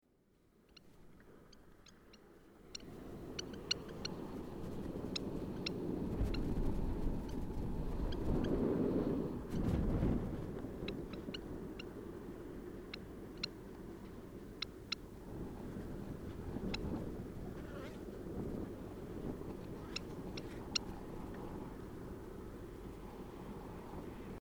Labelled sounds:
Spur-winged Lapwing (Vanellus spinosus)
- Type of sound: alarm call, flight call
- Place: Al Bad', Al Bad, Tabuk Province, Saudi Arabia
- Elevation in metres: 130
- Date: 2021-10-04 12:00